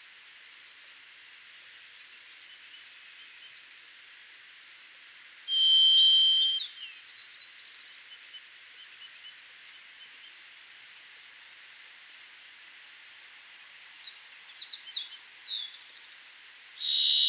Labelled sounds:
Varied Thrush (Ixoreus naevius)
- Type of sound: song